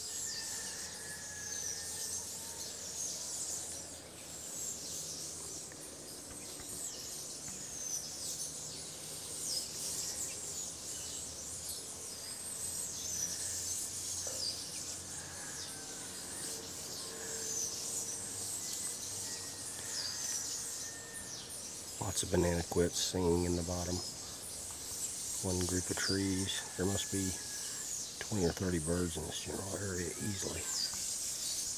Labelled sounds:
Bananaquit (Coereba flaveola)
- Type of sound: song
- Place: The Bottom, Saba, Netherlands
- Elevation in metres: 260
- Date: 2013-02-27 11:55
- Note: Chorus of numerous birds. Natural (non-feeder station) at location 2 times during visit. Final eBird count exceptionally low at 10 birds. Also probable Bridled Quail-Dove at 0:16 Background noise, narrative, chickens